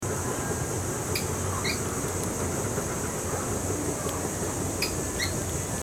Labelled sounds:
Pearly-vented Tody-Tyrant (Hemitriccus margaritaceiventer)
- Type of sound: alarm call
- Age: adult
- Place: Melgar, Melgar, Tolima, Colombia
- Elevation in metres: 360
- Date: 2022-10-05 09:30